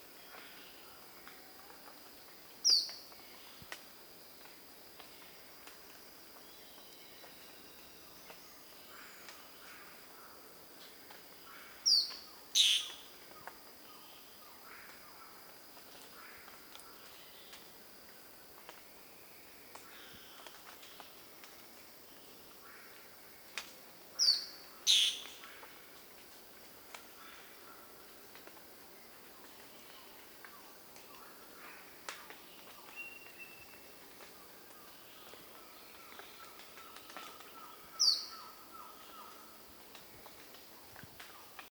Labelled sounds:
Red-headed Manakin (Ceratopipra rubrocapilla)
- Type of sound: call